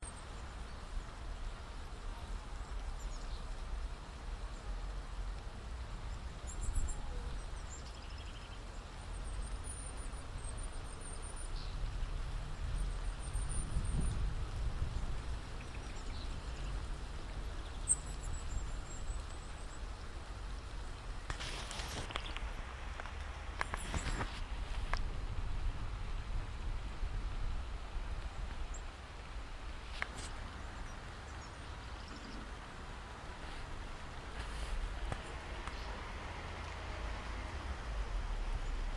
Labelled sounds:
Willow Tit (Poecile montanus)
- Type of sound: song
- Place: Gmina Kęty (near Kęty), Powiat oświęcimski, Małopolskie, Poland
- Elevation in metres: 280
- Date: 2022-01-03 12:15